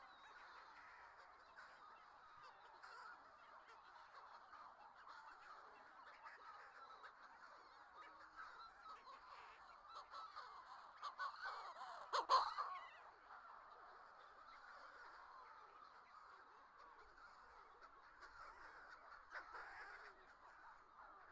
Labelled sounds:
Manx Shearwater (Puffinus puffinus)